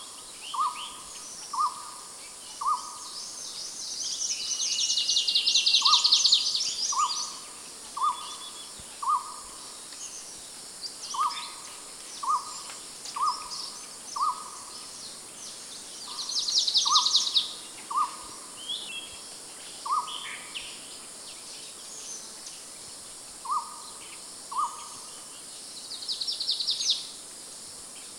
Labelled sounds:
Hume's Treecreeper (Certhia manipurensis)
- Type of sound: song
- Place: Doi Inthanon National Park, KM 37.5, Thailand
- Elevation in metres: 1700
- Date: 2014-03-04 11:15
- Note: One high up in big tree, inside forest opposite the 1665m marker at km 37.5